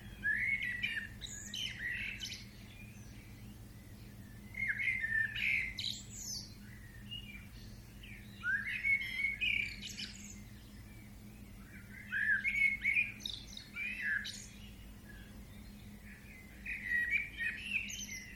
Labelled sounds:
Common Blackbird (Turdus merula)
- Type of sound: song